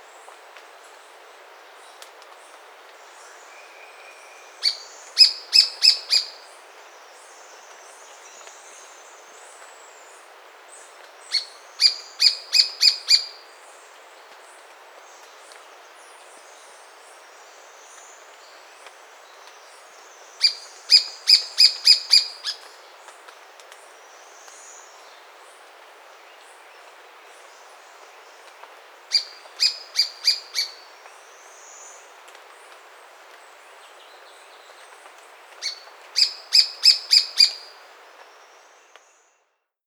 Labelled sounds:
Uniform Treehunter (Thripadectes ignobilis)
- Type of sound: song